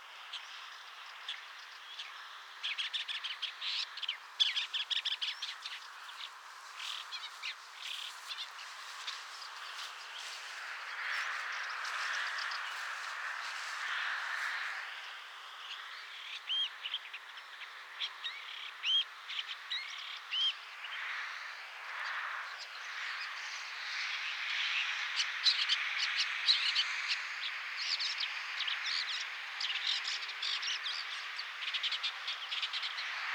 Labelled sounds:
Sardinian Warbler (Curruca melanocephala)